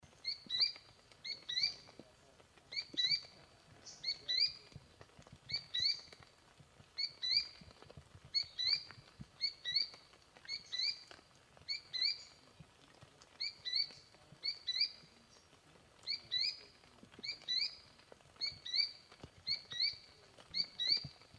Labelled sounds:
Azara's Spinetail (Synallaxis azarae)
- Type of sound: song
- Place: A 2 km al W de El Monolito, límite del PN Calilegua, Jujuy, Argentina
- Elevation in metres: 1700
- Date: 2016-10-19 08:00